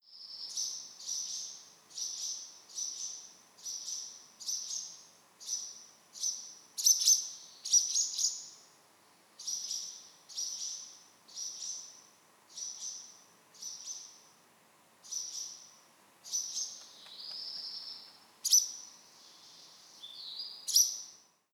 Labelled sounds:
Barn Swallow (Hirundo rustica)
- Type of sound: alarm call
- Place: Cordes-sur-Ciel, Tarn, Occitanie, France
- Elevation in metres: 280
- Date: 2020-05-16 05:10